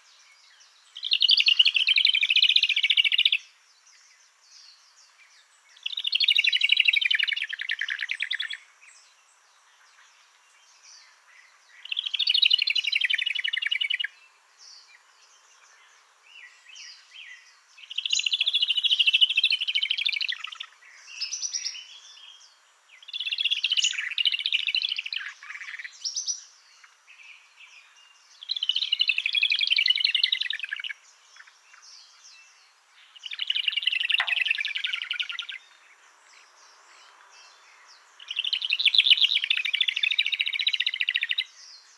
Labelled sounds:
Rufous-tailed Robin (Larvivora sibilans)
- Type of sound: subsong